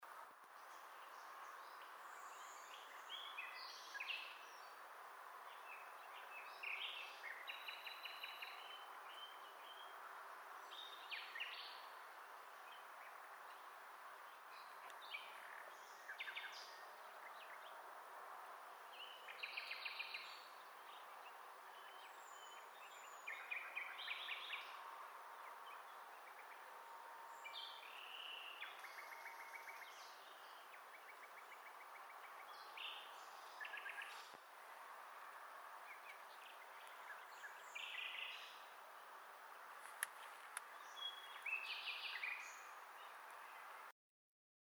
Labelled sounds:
Common Nightingale (Luscinia megarhynchos)
- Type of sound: song
- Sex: male
- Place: Gmina Kleszczewo (near Komorniki), Poznański, Wielkopolskie, Poland
- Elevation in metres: 80
- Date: 2021-06-26 03:30